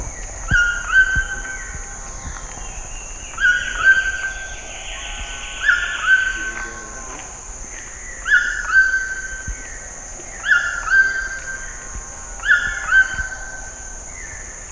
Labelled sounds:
White-throated Toucan (Ramphastos tucanus)
- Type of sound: song
- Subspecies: tucanus
- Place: La Barquilla de Fresa Lodge, Las Claritas, Bolivar, Venezuela
- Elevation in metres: 150
- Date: 1994-07-12